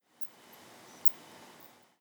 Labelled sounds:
Tree Pipit (Anthus trivialis)
- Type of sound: nocturnal flight call
- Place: Ballan-Miré, Indre-et-Loire, Centre, France
- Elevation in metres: 90
- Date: 2020-08-09 04:25